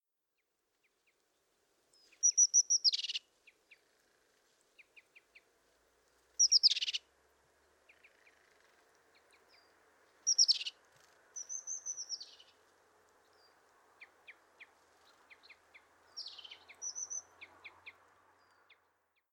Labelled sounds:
European Crested Tit (Lophophanes cristatus)
- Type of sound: call
- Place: Coll de Pal, Bagà, Catalunya, Spain
- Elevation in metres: 1900
- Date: 2019-12-08 10:00